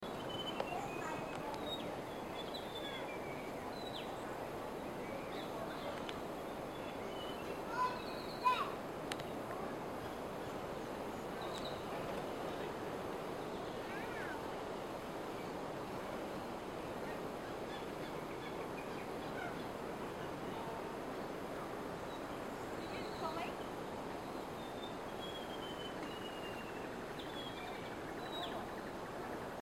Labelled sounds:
White-throated Gerygone (Gerygone olivacea)
- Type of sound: call
- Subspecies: olivacea
- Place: Seal Rocks, Great Lakes Council, New South Wales, Australia
- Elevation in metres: 20
- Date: 2017-01-03 11:00
- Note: A bird calling several times from a paperbark swamp at a camping ground